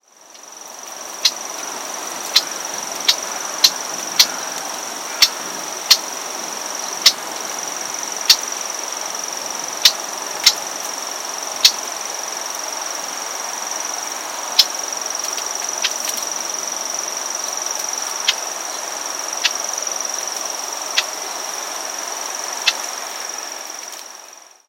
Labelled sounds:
Marsh Warbler (Acrocephalus palustris)
- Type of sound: alarm call
- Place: Liechtenstein
- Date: 2023-07-21 08:00
- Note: bush in tall grassland